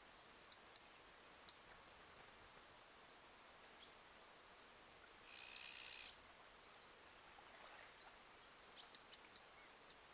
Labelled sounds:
European Robin (Erithacus rubecula)
- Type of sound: call